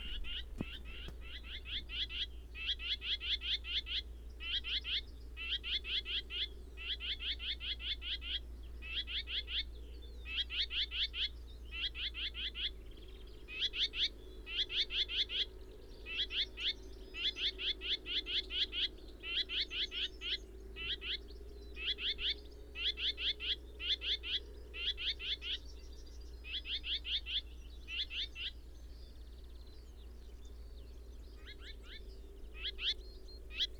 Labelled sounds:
Common Whitethroat (Curruca communis)
- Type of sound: call, song
- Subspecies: communis
- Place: Ryedale District (near West Lutton), North Yorkshire, England, United Kingdom
- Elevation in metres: 100
- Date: 2022-05-21 08:36